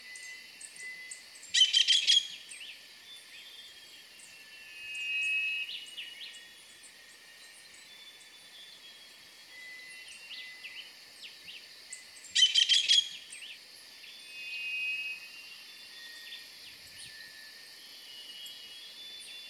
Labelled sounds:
Hispaniolan Parakeet (Psittacara chloropterus)
- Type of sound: call
- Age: adult
- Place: Reserva Científica Ebano Verde, Dominican Republic
- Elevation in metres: 1200
- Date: 2023-06-30 18:00